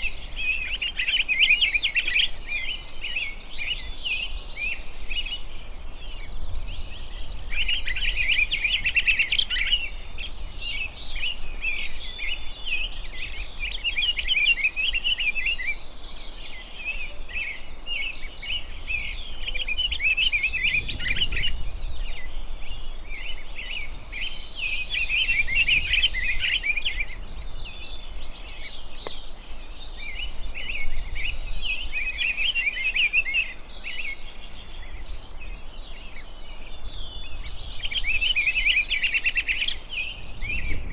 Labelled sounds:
Pine Grosbeak (Pinicola enucleator)
- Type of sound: song